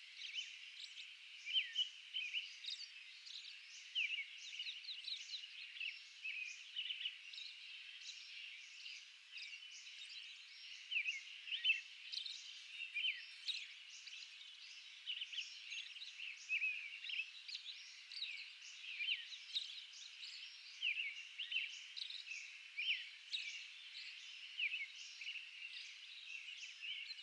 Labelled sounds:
Slate-colored Fox Sparrow (Passerella schistacea)
- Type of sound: song